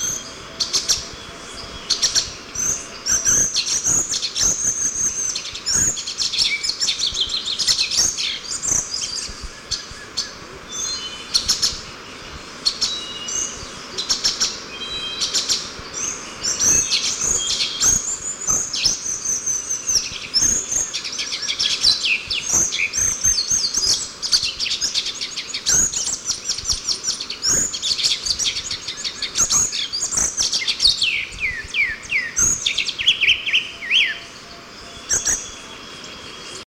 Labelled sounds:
Ochre-breasted Tanager (Chlorothraupis stolzmanni)
- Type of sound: dawn song